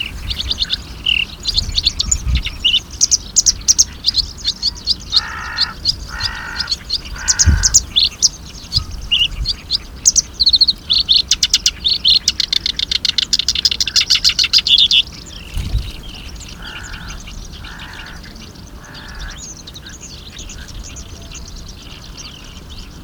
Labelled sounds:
Black-browed Reed Warbler (Acrocephalus bistrigiceps)
- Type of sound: song